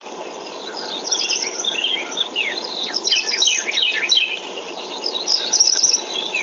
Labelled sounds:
Cerulean Warbler (Setophaga cerulea)
- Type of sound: song
- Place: Knoxville, Tennessee, United States
- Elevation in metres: 300
- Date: 2008-04-24 07:30